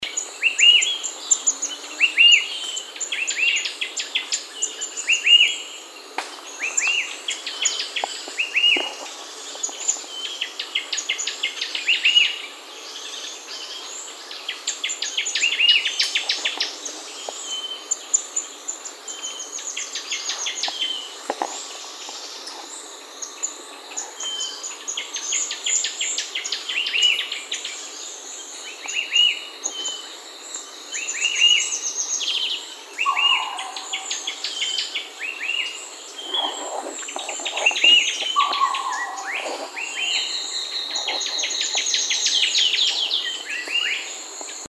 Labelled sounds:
Red-tailed Vanga (Calicalicus madagascariensis)
- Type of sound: song
- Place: Mantadia trail, Mantadia NP, Toamasina Prov., Madagascar
- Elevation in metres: 1000
- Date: 2008-11-30 09:30
- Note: Natual song from presumed male. Part of canopy mixed-species flock